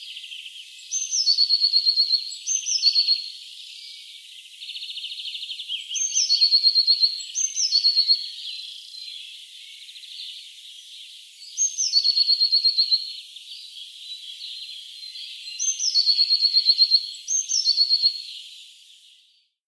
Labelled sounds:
Eurasian Blue Tit (Cyanistes caeruleus)
- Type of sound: song